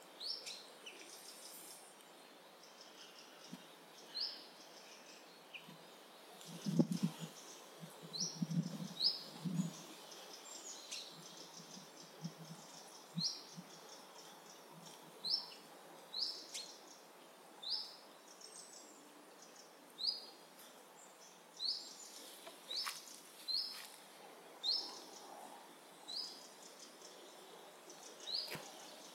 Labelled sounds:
Common Chiffchaff (Phylloscopus collybita)
- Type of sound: call
- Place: Bobingen / Schwettinger -in Bayern, Germany
- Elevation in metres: 516
- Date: 2018-10-02